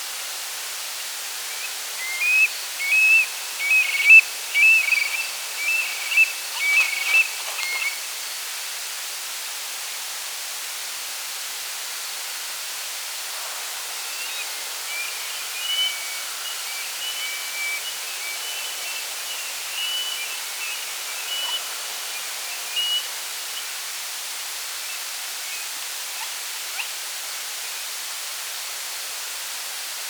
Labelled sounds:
Eurasian Stone-curlew (Burhinus oedicnemus)
- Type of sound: call, flight call
- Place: Tudela (near Ablitas), Navarra, Navarra, Spain
- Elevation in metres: 380
- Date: 2018-07-03 07:00